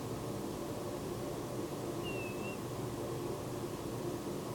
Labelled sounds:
Grey Plover (Pluvialis squatarola)
- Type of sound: call, flight call, nocturnal flight call
- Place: Great Britain (near Scopwick), Lincolnshire, England, United Kingdom
- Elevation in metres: 20
- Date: 2021-03-02 23:47
- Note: Recorder runs all night in garden in rural Lincolnshire. Audacity Noise Reduction applied to recording